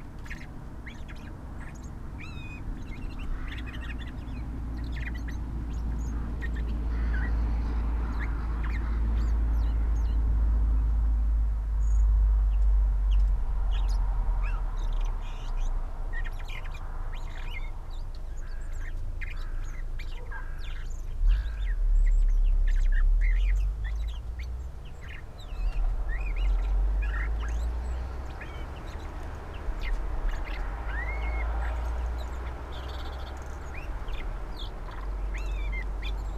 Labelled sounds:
Common Blackbird (Turdus merula)